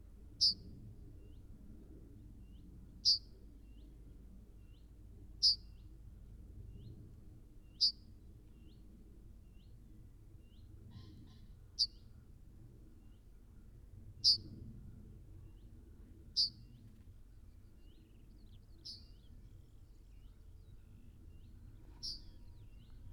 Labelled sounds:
Yellowhammer (Emberiza citrinella)
- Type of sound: call
- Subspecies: citrinella
- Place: Ryedale District (near Helperthorpe), North Yorkshire, England, United Kingdom
- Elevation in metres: 80
- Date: 2018-04-13 05:25